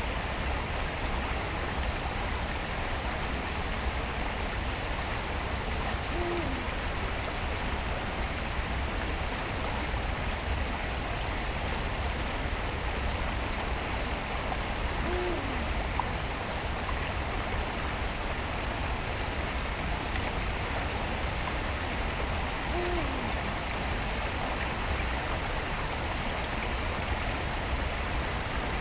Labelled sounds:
Eurasian Eagle-Owl (Bubo bubo)
- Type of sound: song